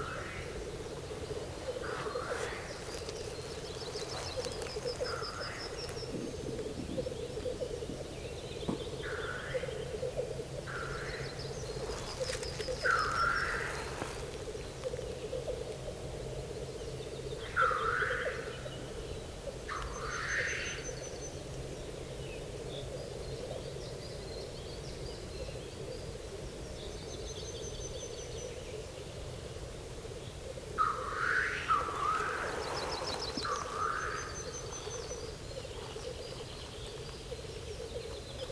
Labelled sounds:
Black Grouse (Lyrurus tetrix)
- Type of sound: song